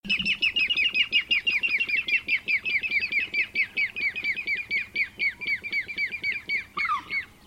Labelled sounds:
African Rail (Rallus caerulescens)
- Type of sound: call
- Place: Port Alfred, Western District, Eastern Cape, South Africa
- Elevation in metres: 10
- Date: 2016-06-12 08:30
- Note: Several bird heard calling from a very tall reed bed in the early morning